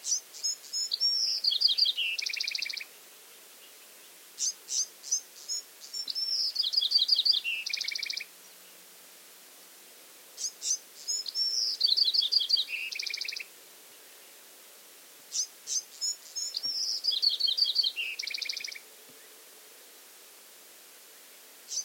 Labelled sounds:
Bewick's Wren (Thryomanes bewickii)